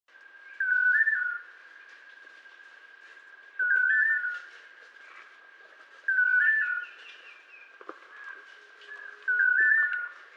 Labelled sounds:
Long-tailed Manakin (Chiroxiphia linearis)
- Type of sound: call
- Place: Paval, Chiapas, Mexico
- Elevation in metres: 800
- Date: 2015-03-28 13:33
- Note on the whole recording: interval shortened at 0:36, 1:00; calling from a few meters up in forest